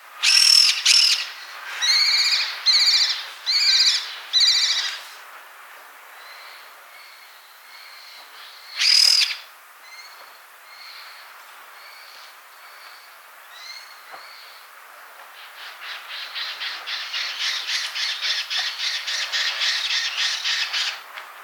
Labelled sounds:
Lesser Kestrel (Falco naumanni)
- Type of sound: call, song
- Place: Saint-Pons-de-Mauchiens, Hérault, Languedoc-Roussillon Midi-Pyrénées, France
- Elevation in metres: 120
- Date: 2017-04-11 19:00